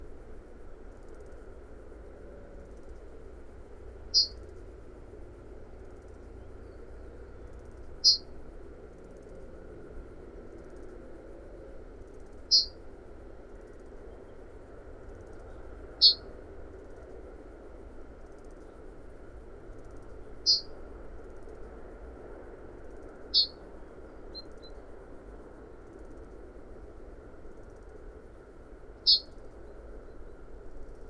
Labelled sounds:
Yellowhammer (Emberiza citrinella)
- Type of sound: alarm call, call
- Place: Le Monêtier-les-Bains, Hautes-Alpes, Provence-Alpes-Côte d'Azur, France
- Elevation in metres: 1500
- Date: 2018-07-13 20:00